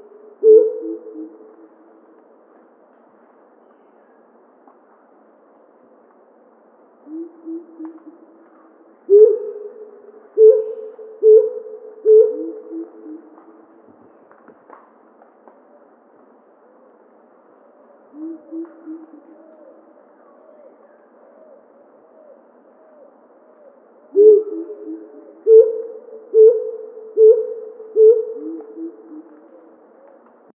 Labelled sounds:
Ivory-billed Coucal (Centropus menbeki)
- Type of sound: song